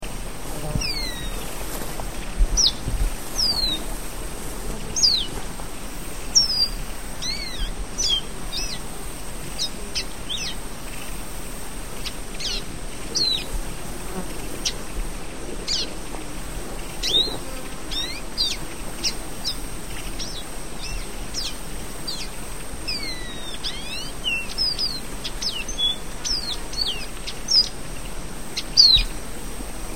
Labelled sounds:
Bahia Seedeater (Sporophila nigrorufa)
- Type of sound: call, song, calls. song
- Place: Flor d'Oro, Noel Kempff Mercado NP, Santa Cruz, Bolivia
- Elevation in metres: 200
- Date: 1994-03-03 14:00